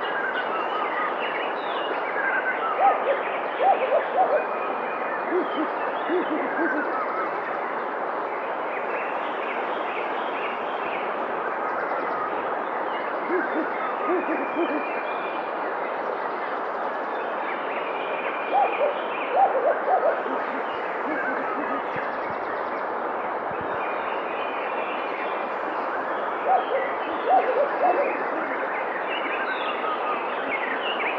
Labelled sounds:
African Wood Owl (Strix woodfordii)
- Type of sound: song